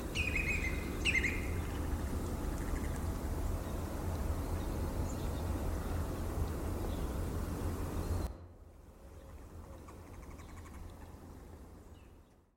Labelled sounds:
Common Redshank (Tringa totanus)
- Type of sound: alarm call
- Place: PN Ria Formosa--Quinta do Lago--Salinas, Portugal
- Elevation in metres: 0
- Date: 2022-08-26 06:49